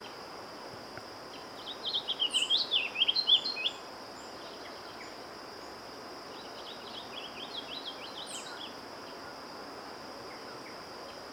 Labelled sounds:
Masked Yellowthroat (Geothlypis aequinoctialis)
- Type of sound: song
- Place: Parque Natural Municipal Arruda Câmara (Bosque da Barra), Rio de Janeiro, Rio de Janeiro, Brazil
- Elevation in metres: 10
- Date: 2010-11-15 9:13